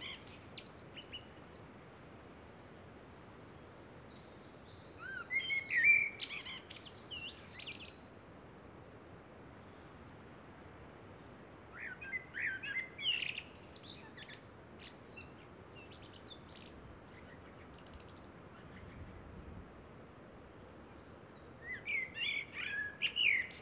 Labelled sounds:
Common Blackbird (Turdus merula)
- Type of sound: song